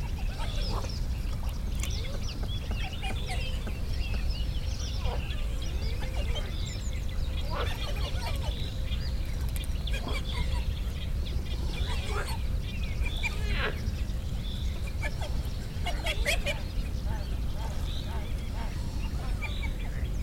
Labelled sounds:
Common Pochard (Aythya ferina)
- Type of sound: call